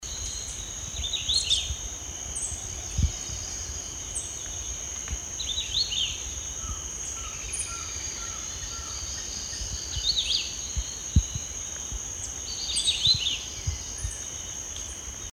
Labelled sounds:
Dusky-capped Greenlet (Pachysylvia hypoxantha)
- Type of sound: song
- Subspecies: fuscicapillus
- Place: Zamora-Chinchipe: 1-2 km W Shaimi, Nangaritza Valley, Ecuador
- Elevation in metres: 1000
- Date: 2007-03-31 10:00